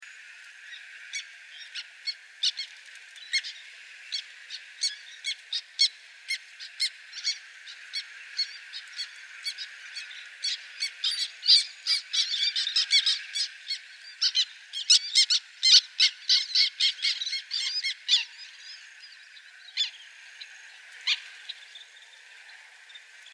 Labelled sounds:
Black Tern (Chlidonias niger)
- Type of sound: flight call
- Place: Black Point Wildlife Drive, Merritt Island NWR, Florida, United States
- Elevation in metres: 0
- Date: 2012-06-09 09:26